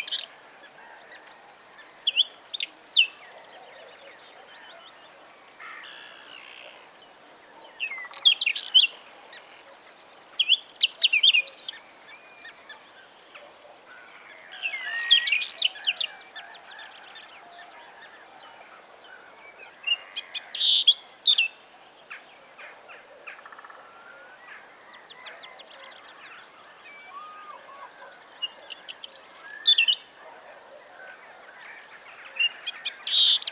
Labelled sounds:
Whinchat (Saxicola rubetra)
- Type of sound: song